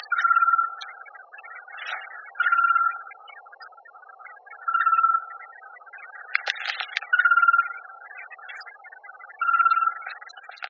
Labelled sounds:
Yellow-fronted Tinkerbird (Pogoniulus chrysoconus)
- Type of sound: call
- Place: Kolwezi, Katanga, Congo (Democratic Republic)
- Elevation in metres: 1500
- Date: 2018-06-16 08:30
- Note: Bird seen in small wooded area foraging about 7m above ground. Some filtering below 1000 hz